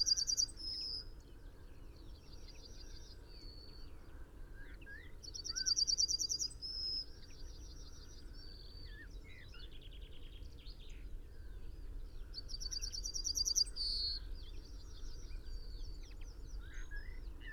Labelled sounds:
Yellowhammer (Emberiza citrinella)
- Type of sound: song